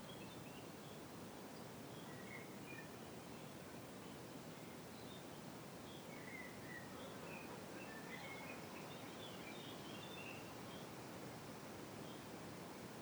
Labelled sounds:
Eurasian Blackcap (Sylvia atricapilla)